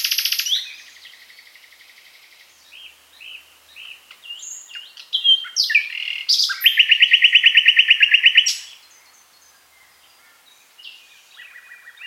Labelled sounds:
Common Nightingale (Luscinia megarhynchos)
- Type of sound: song